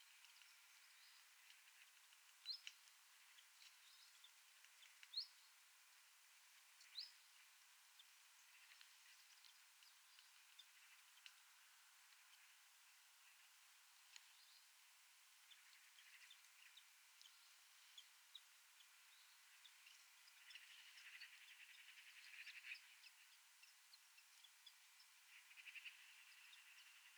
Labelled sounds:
Common Chiffchaff (Phylloscopus collybita)